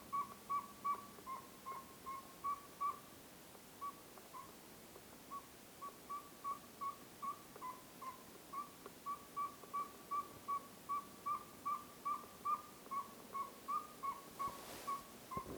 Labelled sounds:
Northern Saw-whet Owl (Aegolius acadicus)
- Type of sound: song